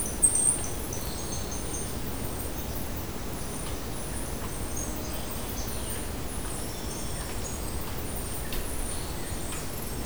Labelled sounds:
Olive-striped Flycatcher (Mionectes olivaceus)
- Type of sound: song